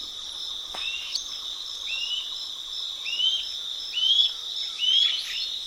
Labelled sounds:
Zimmer's Flatbill (Tolmomyias assimilis)
- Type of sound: song
- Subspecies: clarus
- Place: Lago Lindo, San Martin, Peru
- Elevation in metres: 650
- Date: 2014-05-19 18:00